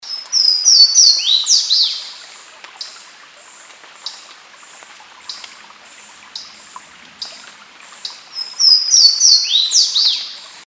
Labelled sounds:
Swainson's Warbler (Limnothlypis swainsonii)
- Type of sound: call, song
- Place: Schoolhouse Gap Trail, Great Smoky Mountains National Park, Tennessee, United States
- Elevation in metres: 500
- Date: 2012-05-23